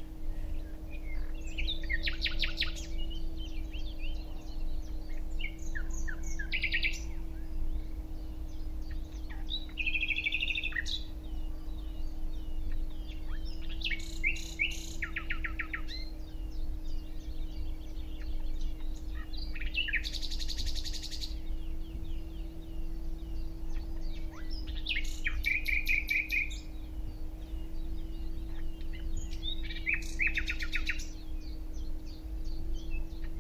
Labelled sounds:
Common Nightingale (Luscinia megarhynchos)
- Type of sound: song